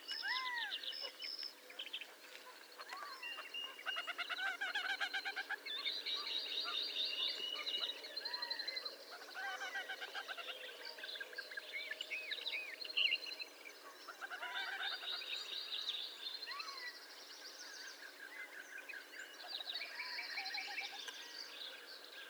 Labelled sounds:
Lesser Nighthawk (Chordeiles acutipennis)